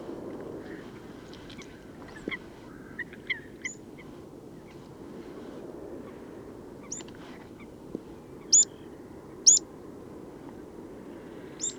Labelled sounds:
European Rock Pipit (Anthus petrosus)
- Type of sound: flight call
- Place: Saint-Quentin-en-Tourmont, Somme, Picardy, France
- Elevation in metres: 10
- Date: 2018-12-27 09:00